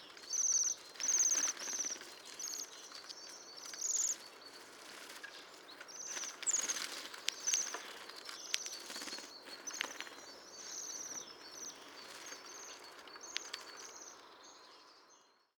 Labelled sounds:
Bohemian Waxwing (Bombycilla garrulus)
- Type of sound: call